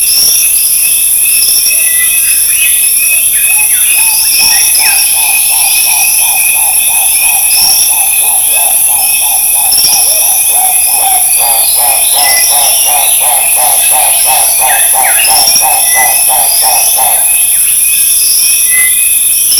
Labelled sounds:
Livingstone's Turaco (Tauraco livingstonii)
- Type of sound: song
- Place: Kisinga Rugaro Forest Reserve (aka - Kisinga Lugano), Tanzania
- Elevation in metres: 2160
- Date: 1992-02-08 06:23
- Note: Two groups calling - possible territory morning calls. Rather noisy mostly due to insects calling